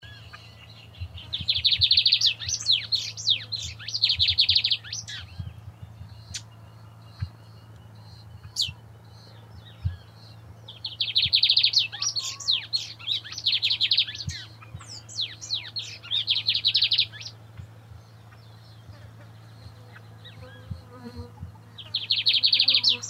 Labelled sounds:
Lined Seedeater (Sporophila lineola)
- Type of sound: call, song
- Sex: male
- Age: adult
- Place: Patrocínio, Minas Gerais State, Brazil
- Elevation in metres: 950
- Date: 2022-12-07 09:00